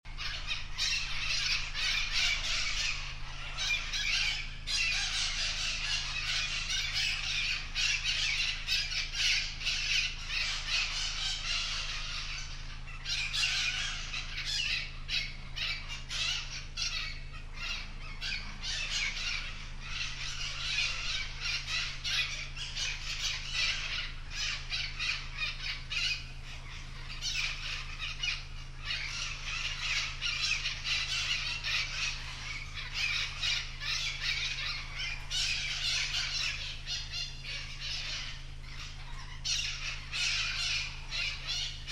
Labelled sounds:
Mitred Parakeet (Psittacara mitratus)
- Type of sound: call
- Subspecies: mitratus
- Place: Santa Cruz de la Sierra, Provincia de Andrés Ibáñez, Departamento de Santa Cruz, Bolivia
- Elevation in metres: 420
- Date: 2016-09-05 05:30
- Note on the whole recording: Calls from a large group of birds preparing to leave their roosting sites in palms at the front of the hotel (still dark at this point)